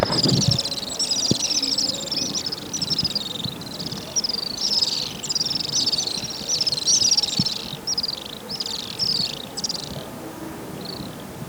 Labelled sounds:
Little Swift (Apus affinis)
- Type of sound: flight call
- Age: adult
- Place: West Kochia (near Homa Bay), Rangwe, Homa Bay County, Kenya
- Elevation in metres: 1300
- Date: 2023-06-01 07:30